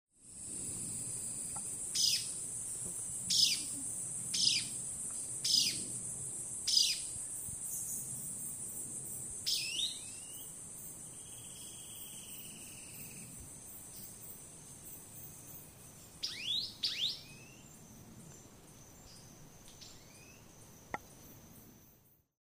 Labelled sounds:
Black-capped Foliage-gleaner (Philydor atricapillus)
- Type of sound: song?
- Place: Brasil/RJ/Angra dos Reis/Ilha grande/Trilha mae de agua, Brazil
- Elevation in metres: 238
- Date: 2012-03-15 18:05